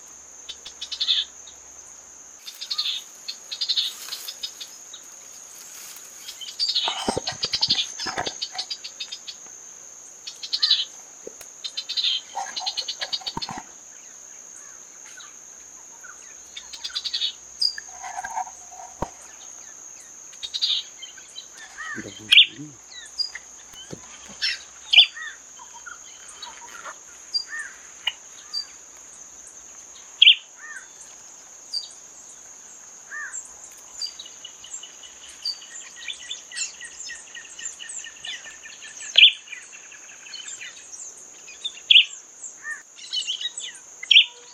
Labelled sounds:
Fawn-breasted Wren (Cantorchilus guarayanus)
- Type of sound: song
- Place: Miranda, Mato Grosso do Sul, Brazil
- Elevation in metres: 130
- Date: 2019-03-04 8:36